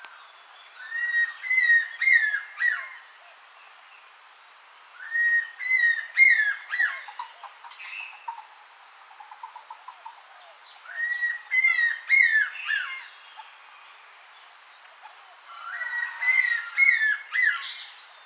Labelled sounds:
Stork-billed Kingfisher (Pelargopsis capensis)
- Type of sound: song
- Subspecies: burmanica
- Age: adult
- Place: Wat Chalo (near Tambon Bang Kruai), Amphoe Bang Kruai, Chang Wat Nonthaburi, Thailand
- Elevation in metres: 0
- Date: 2024-02-09 15:39